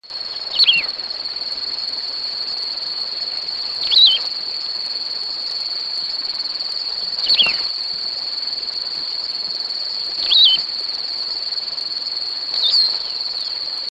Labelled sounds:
Wedge-tailed Grass Finch (Emberizoides herbicola)
- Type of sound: song
- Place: Carrancas, Minas Gerais, Brazil
- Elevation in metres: 1150
- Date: 2008-12-20 07:10